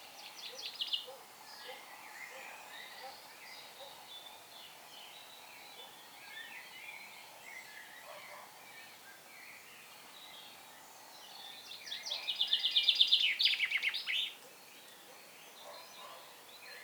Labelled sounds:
Common Chaffinch (Fringilla coelebs)
- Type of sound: song